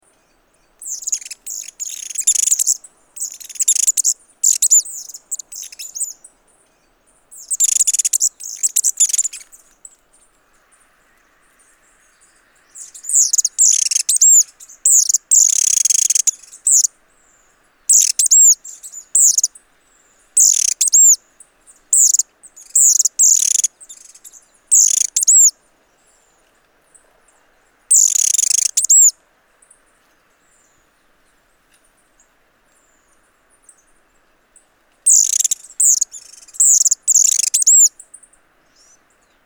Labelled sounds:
Unstreaked Tit-Tyrant (Uromyias agraphia)
- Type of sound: call
- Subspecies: squamiger
- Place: Apalla-Andamarca Road, Junin, Peru
- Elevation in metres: 2800
- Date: 2011-09-30 11:10
- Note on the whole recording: calls from a pair of birds in response to playback